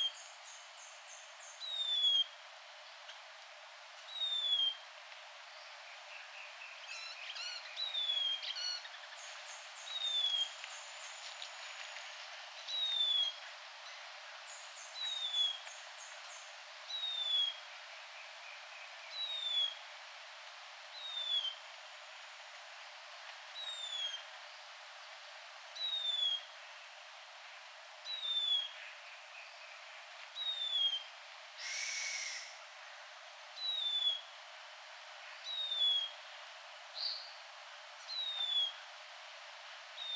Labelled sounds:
Unicolored Antwren (Myrmotherula unicolor)
- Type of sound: song